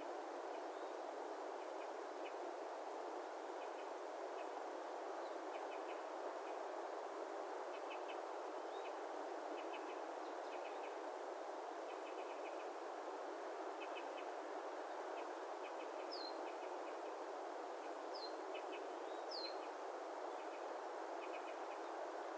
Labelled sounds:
Red Crossbill (Loxia curvirostra)
- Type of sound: call